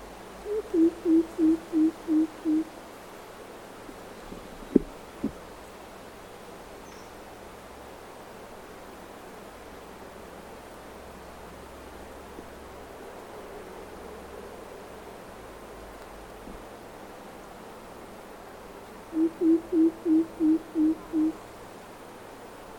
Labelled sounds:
Greater Coucal (Centropus sinensis)
- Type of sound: song